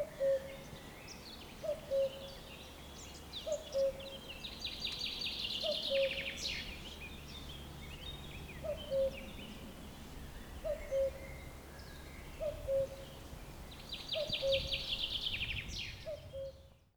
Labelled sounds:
Common Cuckoo (Cuculus canorus)
- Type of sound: song